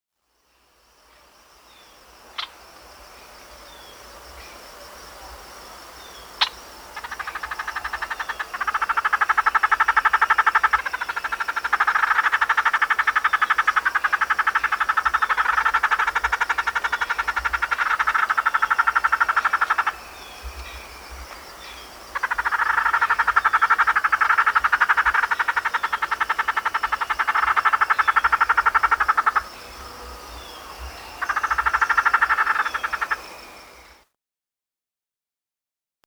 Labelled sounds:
Dusky Spinetail (Synallaxis moesta)
- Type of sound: song
- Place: Aguas Verdes, San Martin, Peru
- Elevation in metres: 1000